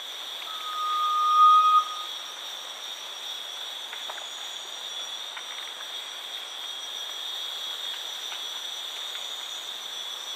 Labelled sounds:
Garnet Pitta (Erythropitta granatina)
- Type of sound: song
- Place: Taman Negara, Pahang, Malaysia
- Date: 2019-04-23 11:17